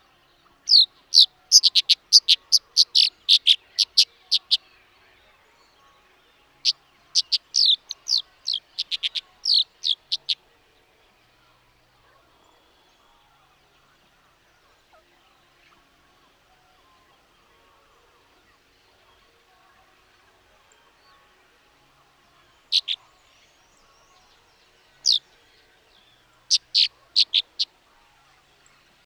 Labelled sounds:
Brown-chested Martin (Progne tapera)
- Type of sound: song